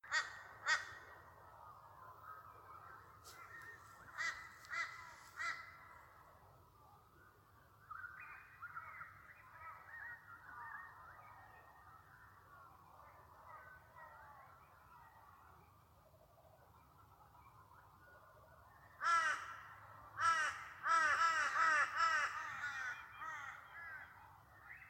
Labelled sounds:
Torresian Crow (Corvus orru)
- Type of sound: call
- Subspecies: cecilae
- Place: Aspley, Brisbane City, Queensland, Australia
- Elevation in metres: 30
- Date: 2019-09-15 05:01
- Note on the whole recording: pre-dawn nocturnal call from high in eucalypt trees